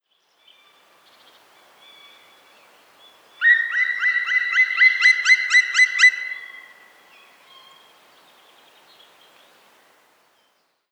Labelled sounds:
Black Woodpecker (Dryocopus martius)
- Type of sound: song
- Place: Võiera, Põhja-Pärnumaa Rural Municipality, Pärnu maakond, Estonia
- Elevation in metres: 40
- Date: 2022-04-16 10:30